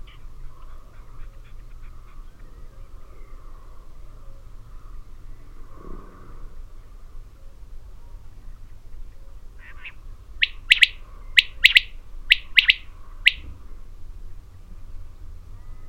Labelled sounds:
Common Quail (Coturnix coturnix)
- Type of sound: call